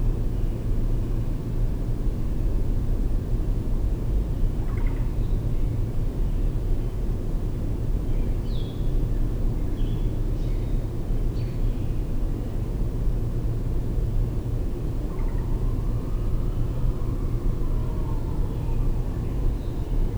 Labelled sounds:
Black-billed Cuckoo (Coccyzus erythropthalmus)
- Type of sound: nocturnal flight call
- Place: Elkins Park, PA, United States
- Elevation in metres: 60
- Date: 2013-05-21 03:35